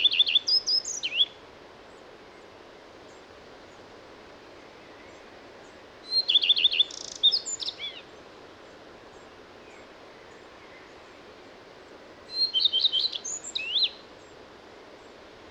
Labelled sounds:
Common Redstart (Phoenicurus phoenicurus)
- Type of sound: song